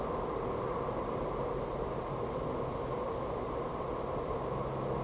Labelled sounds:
Redwing (Turdus iliacus)
- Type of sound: nocturnal flight call
- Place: Great Britain (near Allesley), West Midlands, England, United Kingdom
- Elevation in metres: 100
- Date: 2020-09-29 21:12
- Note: Recording was made from my garden in a semi-rural/suburban area on the outskirts of Coventry UK. The area borders farmland and is well wooded. Date 29/09/20, time 21:12. Weather conditions, 10ºC, wind direction:S, wind speed: 2mph, clear. No modification to recording